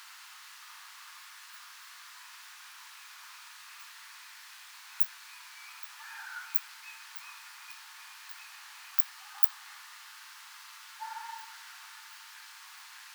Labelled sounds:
Eurasian Stone-curlew (Burhinus oedicnemus)
- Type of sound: nocturnal flight call
- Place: Aljarafe (near Sanlúcar la Mayor), Sevilla, Andalucía, Spain
- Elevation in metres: 140
- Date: 2023-04-19 03:30
- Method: in the hand